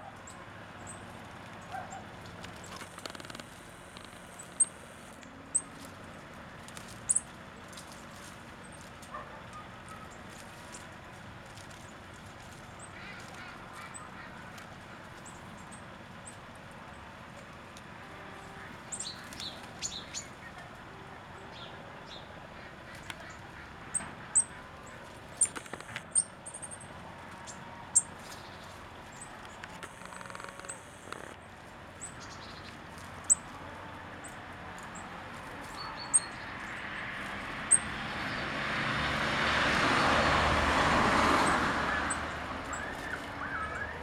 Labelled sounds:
Coal Tit (Periparus ater)
- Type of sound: call